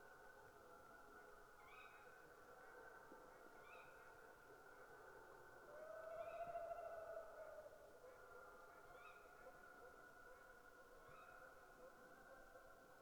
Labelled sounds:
Tawny Owl (Strix aluco)